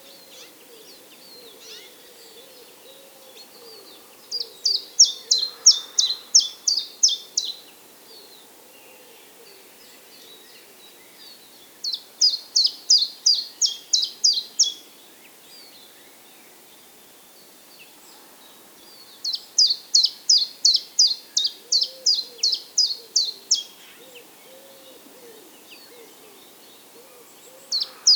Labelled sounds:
Common Chiffchaff (Phylloscopus collybita)
- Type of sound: song